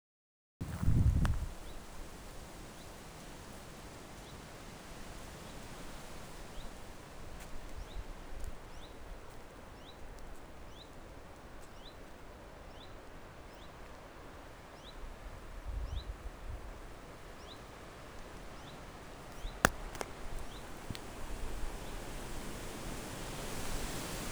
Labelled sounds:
Common Chiffchaff (Phylloscopus collybita)
- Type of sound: call
- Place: aux Baux (near Bédoin), Vaucluse, Provence-Alpes-Côte d'Azur, France
- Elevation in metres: 360
- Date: 2023-04-03 18:30
- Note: Willow Warbler/Chiffchaff